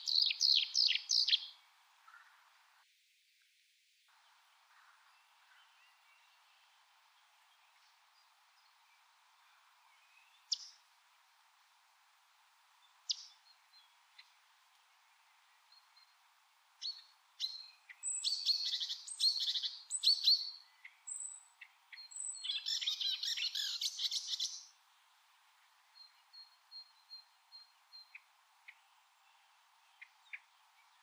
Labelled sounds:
Marsh Warbler (Acrocephalus palustris)
- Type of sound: song
- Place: Oder-Spree (near Spreenhagen), Brandenburg, Germany
- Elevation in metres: 40
- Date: 2022-06-13 04:46